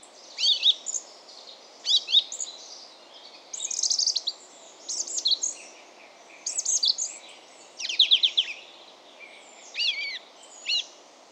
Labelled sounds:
Song Thrush (Turdus philomelos)
- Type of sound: song